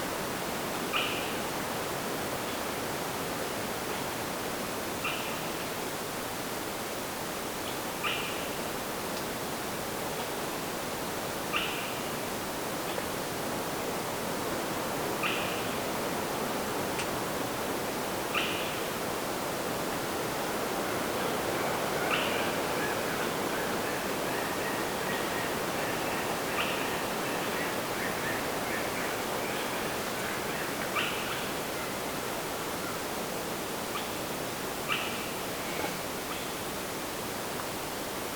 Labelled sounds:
African Goshawk (Accipiter tachiro)
- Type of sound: call